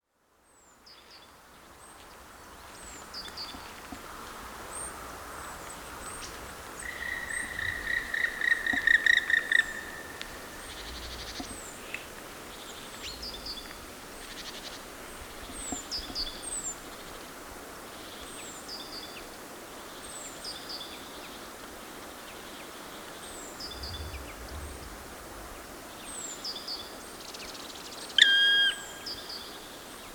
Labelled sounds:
Black Woodpecker (Dryocopus martius)
- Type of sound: call, drumming, flight call, song
- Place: Vinderup, Holstebro Municipality, Central Denmark Region, Denmark
- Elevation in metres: 60
- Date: 2023-02-16 16:58